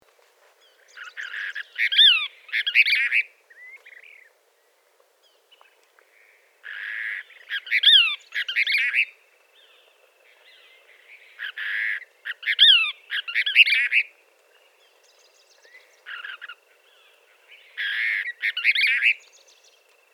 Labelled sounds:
Cassin's Kingbird (Tyrannus vociferans)
- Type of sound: dawn song
- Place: California Gulch, Santa Cruz Co., Arizona, United States
- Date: 2009-06-04 04:50